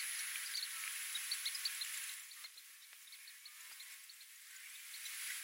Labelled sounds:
Kentish Plover (Charadrius alexandrinus)
- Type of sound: call
- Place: Tomigusuku, Okinawa, Japan
- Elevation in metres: 0
- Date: 2014-08-31 09:30
- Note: flock flying by calling